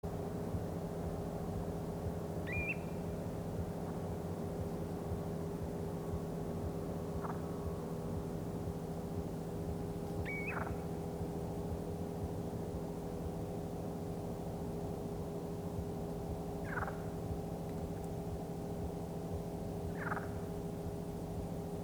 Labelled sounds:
Common Ringed Plover (Charadrius hiaticula)
- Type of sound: call
- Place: Cheboksarskiy Rayon, Chuvashia Republic, Russian Federation
- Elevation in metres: 60
- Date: 2019-09-06 19:00